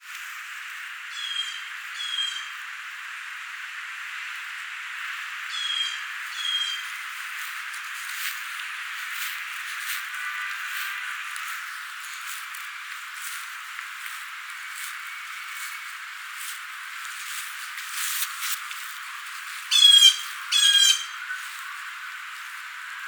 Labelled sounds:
Blue Jay (Cyanocitta cristata)
- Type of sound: song
- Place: Hallett Nature Sanctuary (near New York), New York County, New York, United States
- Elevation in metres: 10
- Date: 2022-09-21 15:00